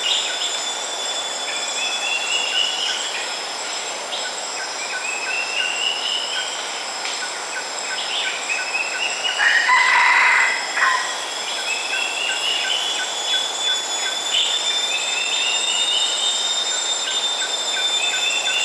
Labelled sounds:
Square-tailed Drongo-Cuckoo (Surniculus lugubris)
- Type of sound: song